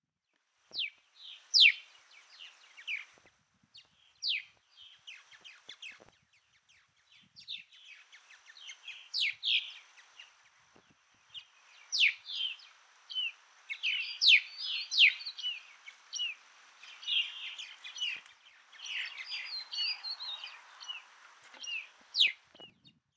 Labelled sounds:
White-browed Laughingthrush (Pterorhinus sannio)
- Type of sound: call
- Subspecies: comis
- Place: Muang Nan Highlands (Buffalo farm area), Luang Prabang, Laos
- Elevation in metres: 1700
- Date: 2023-04-16 11:00
- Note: 2-3 birds calling in bracken